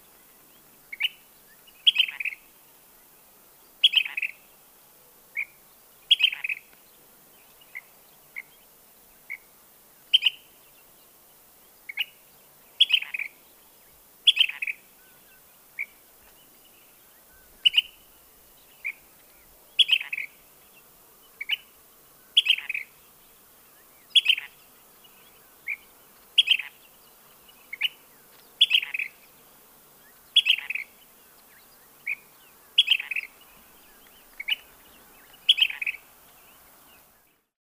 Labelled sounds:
Ash-throated Flycatcher (Myiarchus cinerascens)
- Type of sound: dawn song